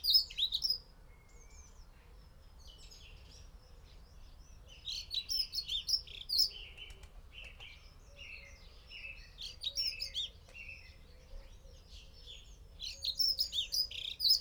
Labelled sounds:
Dunnock (Prunella modularis)